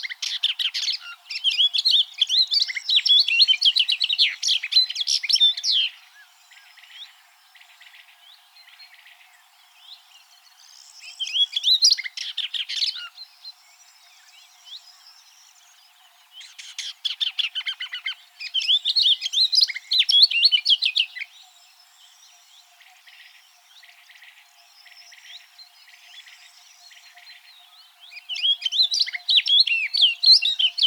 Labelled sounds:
Thekla's Lark (Galerida theklae)